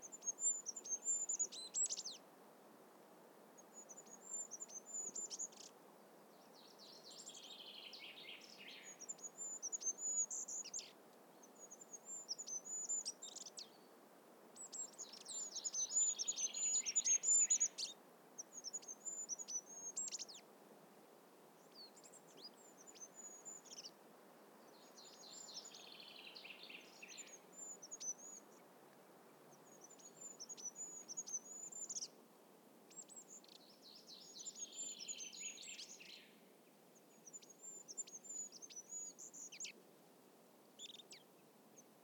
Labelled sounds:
Goldcrest (Regulus regulus)
- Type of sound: song
- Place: Kniptjärn, Falun, Sweden
- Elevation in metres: 240
- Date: 2014-04-05 10:06
- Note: Song from a bird moving around in a spruce. Sunny and warm weather. Traffic noise has been filtered